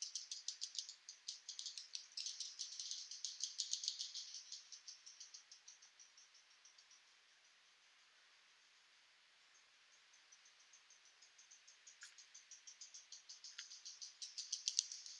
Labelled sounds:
Himalayan Swiftlet (Aerodramus brevirostris)
- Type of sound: call